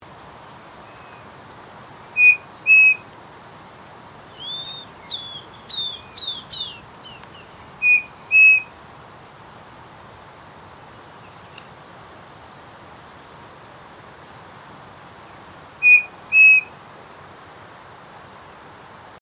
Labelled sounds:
Striped Cuckoo (Tapera naevia)
- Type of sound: song
- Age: adult
- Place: Ayampe south end, Santa Elena Province, Ecuador
- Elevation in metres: 60
- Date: 2021-12-30 10:00
- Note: About 20m away in tropical dry forest